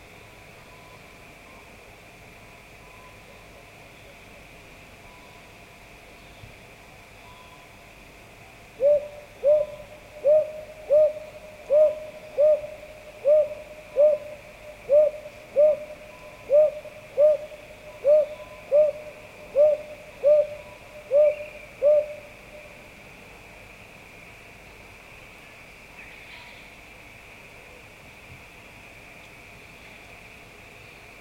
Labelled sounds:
Northern Boobook (Ninox japonica)
- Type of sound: song